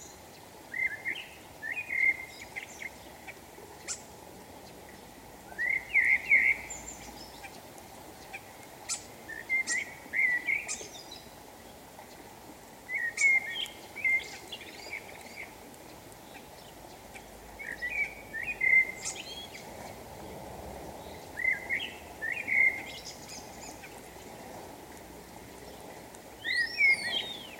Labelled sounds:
Common Starling (Sturnus vulgaris)
- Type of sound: call, song
- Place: Bobingen / Schwettinger -in Bayern, Germany
- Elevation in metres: 516
- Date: 2018-05-06 10:30